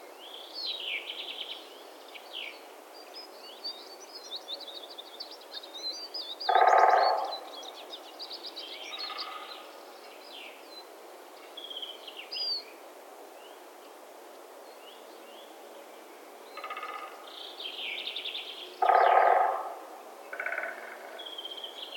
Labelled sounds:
Great Spotted Woodpecker (Dendrocopos major)